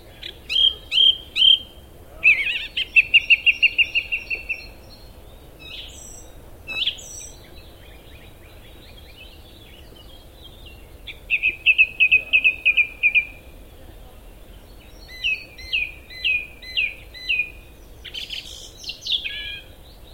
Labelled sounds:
Song Thrush (Turdus philomelos)
- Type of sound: song